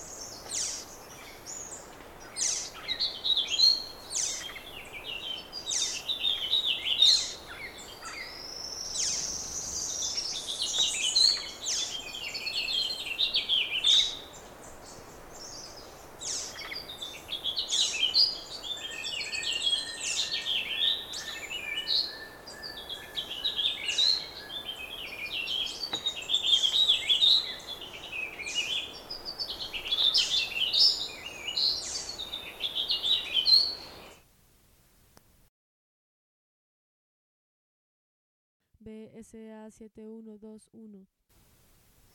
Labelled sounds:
Russet-crowned Warbler (Myiothlypis coronata)